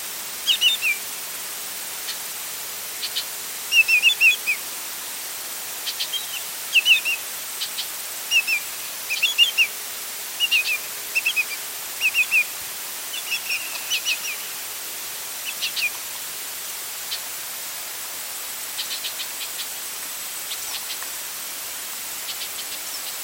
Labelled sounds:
Greater Yellowlegs (Tringa melanoleuca)
- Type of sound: call
- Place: Parker River National Wildlife Refuge, Plum Island, Essex County, Massachusetts, United States
- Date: 2015-08-15 16:40
- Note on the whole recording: Two cuts pasted together; a group of birds well hidden on the salt panne. Mixed with at least one Lesser Yellowlegs